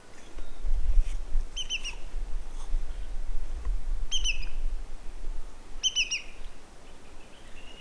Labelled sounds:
Greater Yellowlegs (Tringa melanoleuca)
- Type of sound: flight call
- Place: Soldini, Rosario, Santa Fe, Argentina
- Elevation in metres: 40
- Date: 2022-09-24 18:32
- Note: Sobrevolando el arroyo Saladillo - Flying at Saladillo river